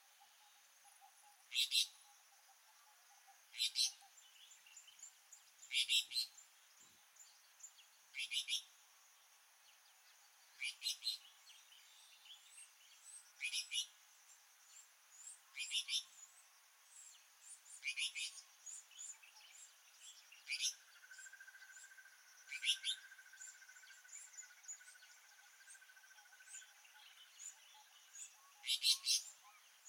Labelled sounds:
Yellow-billed Shrike (Corvinella corvina)
- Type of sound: call